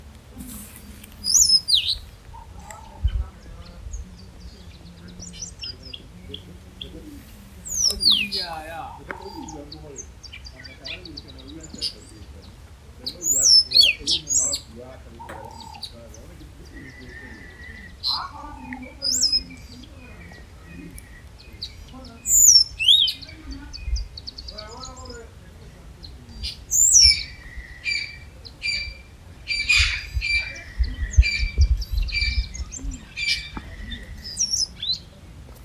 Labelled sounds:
Southern Black Flycatcher (Melaenornis pammelaina)
- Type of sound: song
- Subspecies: diabolicus
- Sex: female, male
- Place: Borakalalo NP, North West, South Africa
- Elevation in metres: 1000
- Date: 2020-10-04 07:40
- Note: 2 birds near a nest site